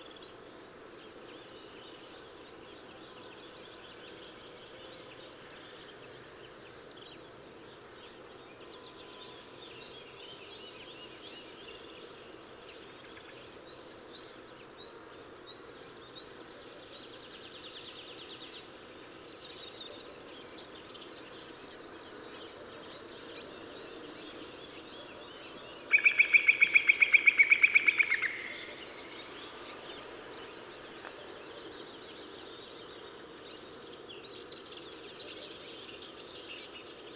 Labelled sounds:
Iberian Green Woodpecker (Picus sharpei)
- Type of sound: song